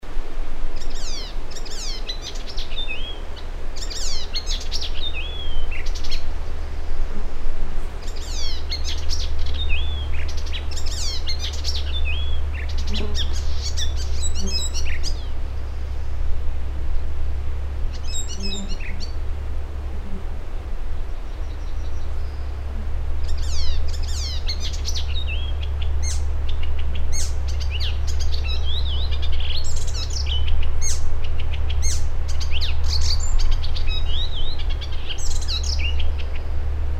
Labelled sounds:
Icterine Warbler (Hippolais icterina)
- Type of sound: song
- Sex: male
- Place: Białowieża, Podlaskie Voivodeship, Poland
- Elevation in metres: 150
- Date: 2013-05-31 08:30